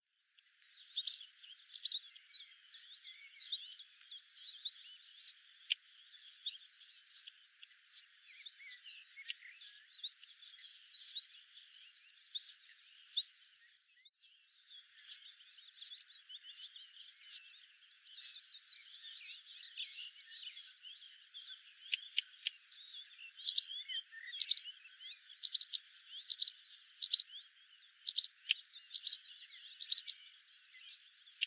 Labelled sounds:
Bluethroat (Luscinia svecica)
- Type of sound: alarm call
- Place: Ruesdorfer Moor, Heide, Dithmarschen, Schleswig-Holstein, Germany
- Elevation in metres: 0
- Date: 2012-06-20
- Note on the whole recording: in pastures with ditches, shrubs and trees in a degenerated bog landscape. Bird imitates alarm calls of different other birds. Two parts with equal calls are omitted, the first one 30 sec and the second one 20 sec. Strongly filtered because of traffic noise